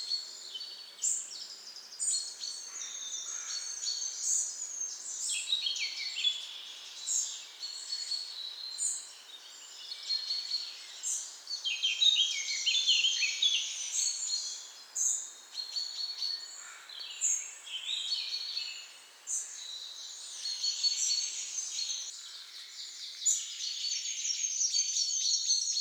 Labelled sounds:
Spotted Flycatcher (Muscicapa striata)
- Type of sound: song